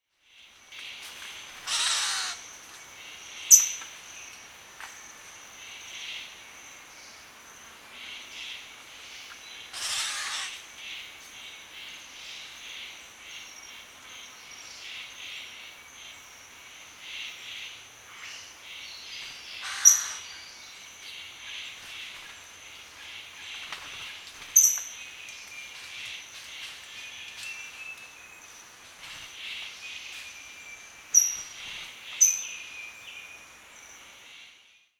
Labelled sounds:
Spotted Catbird (Ailuroedus maculosus)
- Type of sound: call
- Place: Evelyn, Tablelands Regional, Queensland, Australia
- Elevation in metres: 1200
- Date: 2017-01-23 20:00
- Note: Harsh calls followed by typical sharp, high-pitched notes